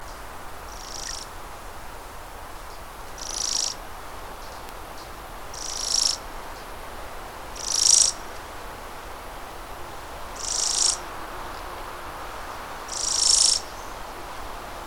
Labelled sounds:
Crescent-chested Warbler (Oreothlypis superciliosa)
- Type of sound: song
- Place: Cerro San Felipe (La Cumbre), Oaxaca, Mexico
- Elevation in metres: 2600
- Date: 2001-03-21 11:00
- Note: ID certainty 100%. (Archiv. tape 125 side B track 18 seq. A)